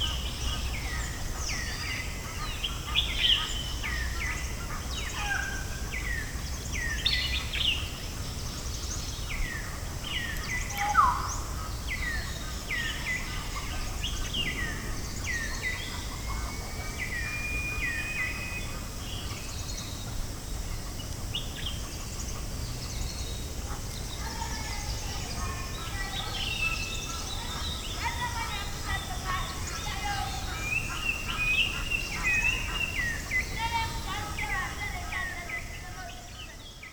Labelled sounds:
Klaas's Cuckoo (Chrysococcyx klaas)
- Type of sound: song